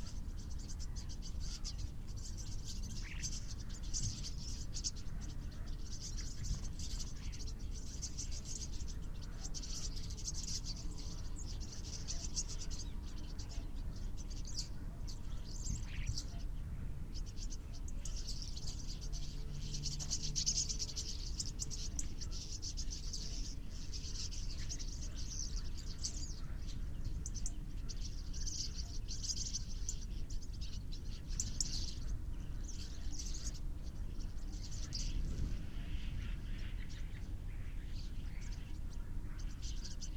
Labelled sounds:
Common Starling (Sturnus vulgaris)